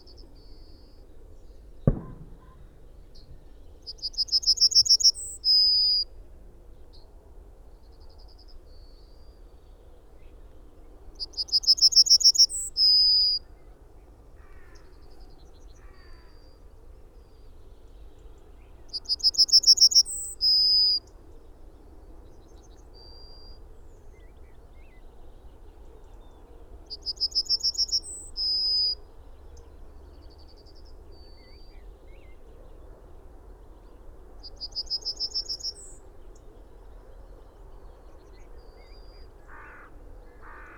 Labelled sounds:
Yellowhammer (Emberiza citrinella)
- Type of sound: song